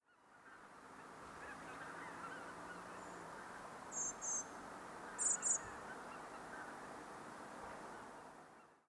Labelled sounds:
Common Blackbird (Turdus merula)
- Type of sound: nocturnal flight call
- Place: Tartu, Tartu City, Tartu maakond, Estonia
- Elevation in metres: 70
- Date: 2019-10-16 22:00